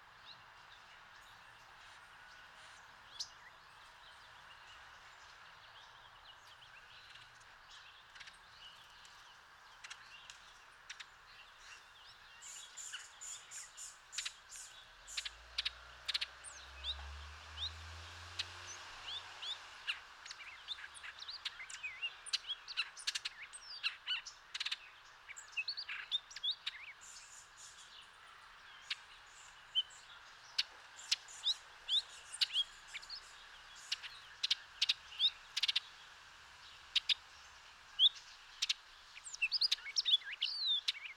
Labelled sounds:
Hooded Oriole (Icterus cucullatus)
- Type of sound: subsong